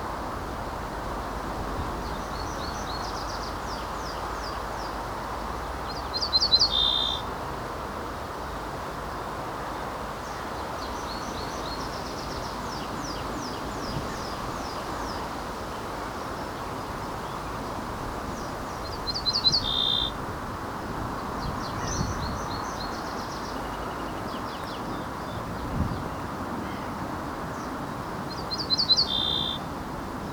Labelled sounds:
Ortolan Bunting (Emberiza hortulana)
- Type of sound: song